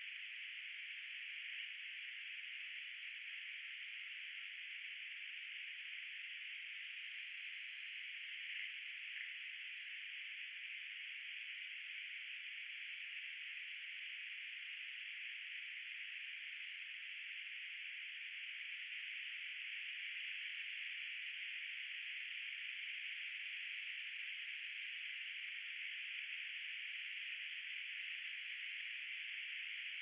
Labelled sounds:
Malachite Sunbird (Nectarinia famosa)
- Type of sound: call